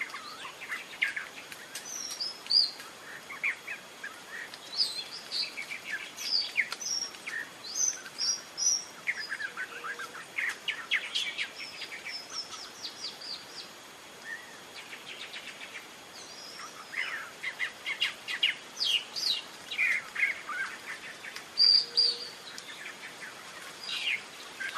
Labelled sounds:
Long-tailed Mockingbird (Mimus longicaudatus)